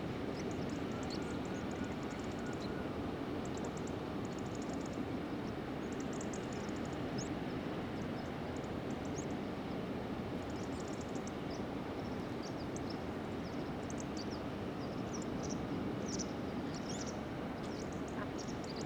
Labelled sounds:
Brant Goose (Branta bernicla)
- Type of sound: call